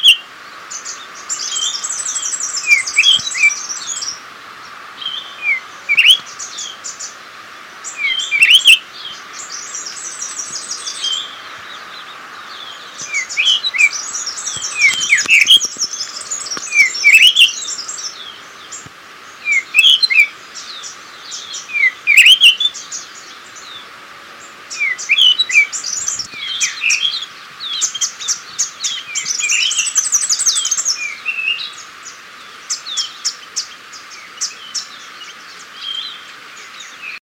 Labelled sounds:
Cape Robin-Chat (Cossypha caffra)
- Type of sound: song